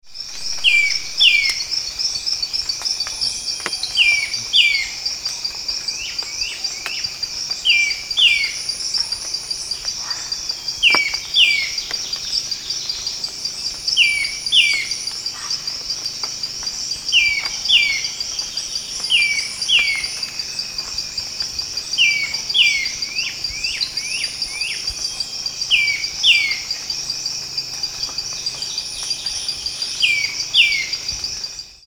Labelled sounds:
Eastern Woodhaunter (Hyloctistes subulatus)
- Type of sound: call?
- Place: Peru Amazon Manu Lodge, Madre de Dios, Peru
- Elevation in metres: 260
- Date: 2011-10-11 5:41